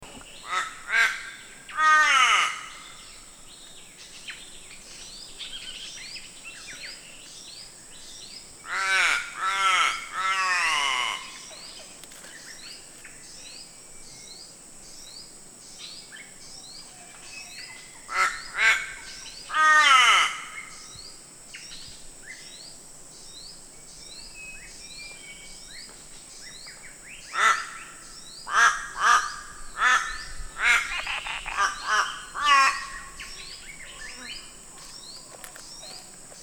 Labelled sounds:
Torresian Crow (Corvus orru)
- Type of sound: call, song
- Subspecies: orru
- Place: North Salawati, Raja Ampat, West Papua, Indonesia
- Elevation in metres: 60
- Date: 2013-08-01 14:29